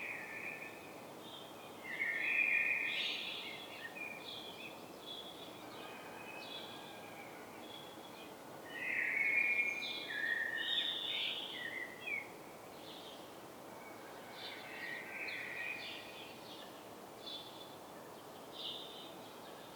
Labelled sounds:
Common Blackbird (Turdus merula)
- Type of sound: song